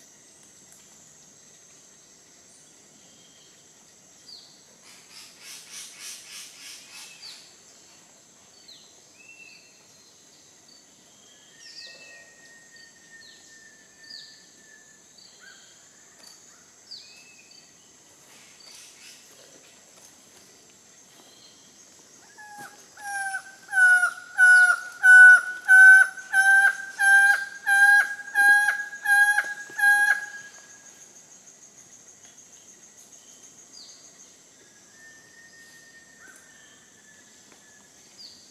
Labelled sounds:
Slaty-backed Forest Falcon (Micrastur mirandollei)
- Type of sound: song